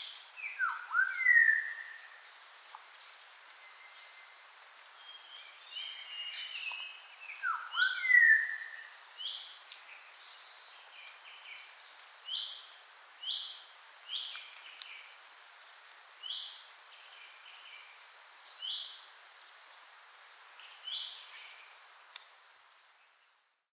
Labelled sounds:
Slender-billed Oriole (Oriolus tenuirostris)
- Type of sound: song